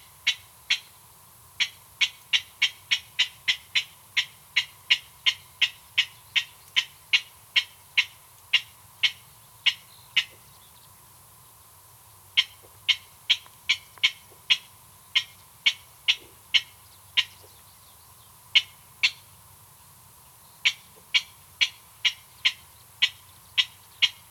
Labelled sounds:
Ridgway's Rail (Rallus obsoletus)
- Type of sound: song